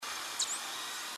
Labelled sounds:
Swallow Tanager (Tersina viridis)
- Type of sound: call
- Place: Parque Estadual Chandless, Santa Rosa do Purus, Acre, Brazil
- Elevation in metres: 265
- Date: 2008-08-04 17:06
- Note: DCB 625-5g